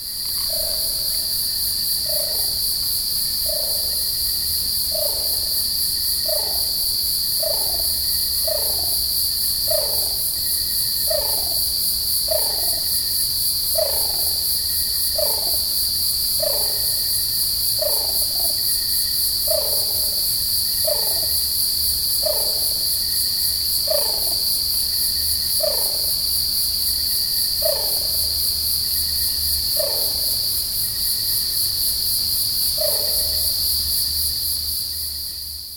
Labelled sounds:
Great Blue Turaco (Corythaeola cristata)
- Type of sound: call
- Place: Mabira Forest Reserve (The Rain Forest Lodge), Buikwe district, Uganda
- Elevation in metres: 1300
- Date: 2013-06-15 18:45
- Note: 2-3 birds calling at dusk; same as XC138908